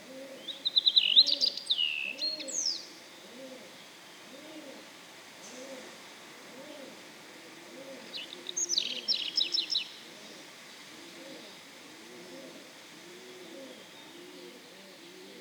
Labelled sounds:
Common Redstart (Phoenicurus phoenicurus)